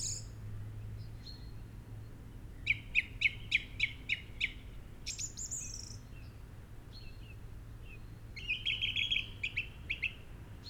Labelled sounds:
Song Thrush (Turdus philomelos)
- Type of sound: song